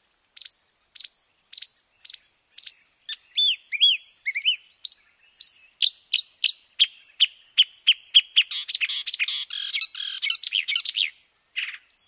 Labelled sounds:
Marsh Warbler (Acrocephalus palustris)